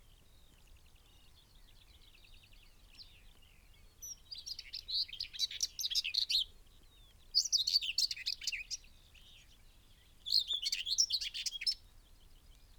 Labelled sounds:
Common Whitethroat (Curruca communis)
- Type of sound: song